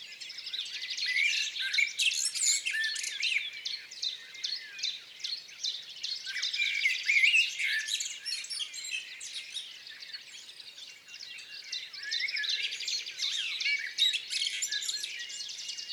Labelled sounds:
Common Blackbird (Turdus merula)
- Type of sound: song